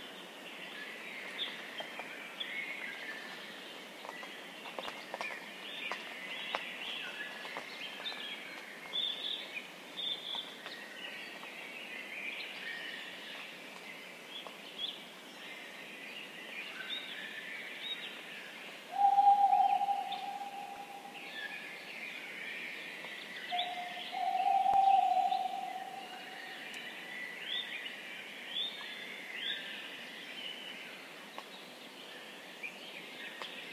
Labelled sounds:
Tawny Owl (Strix aluco)
- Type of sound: song